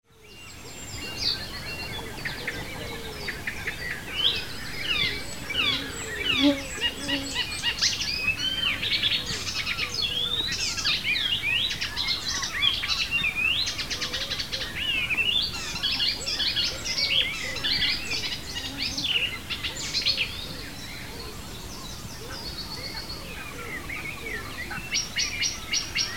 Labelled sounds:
Icterine Warbler (Hippolais icterina)
- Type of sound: song
- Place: Hallands Väderö, Sweden
- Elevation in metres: 10
- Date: 2019-05-21 06:00